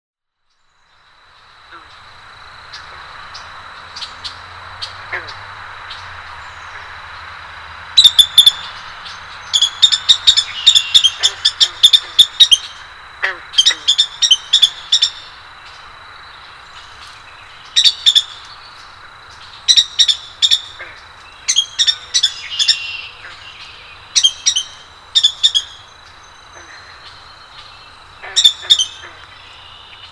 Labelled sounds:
Virginia Rail (Rallus limicola)
- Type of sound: call
- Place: Whitemarsh (near Fort Washington), Montgomery County, Pennsylvania, United States
- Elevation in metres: 50
- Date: 2014-06-21 07:15